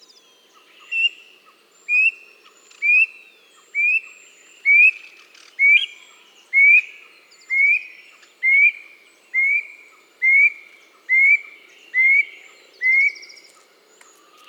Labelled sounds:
Rusty-breasted Cuckoo (Cacomantis sepulcralis)
- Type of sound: song
- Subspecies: sepulcralis
- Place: Taman Huta Raya, nr Sukuh Temple, Mt Lawu, Jawa Tengah, Indonesia
- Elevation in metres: 1200
- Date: 2022-07-13 07:00
- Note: Open woodland with some planted pine. Normalised, 12dB HP filt at 1kHz